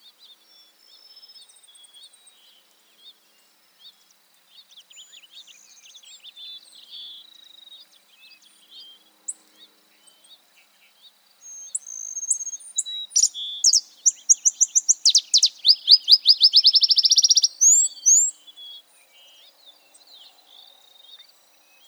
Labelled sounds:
Botteri's Sparrow (Peucaea botterii)
- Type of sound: song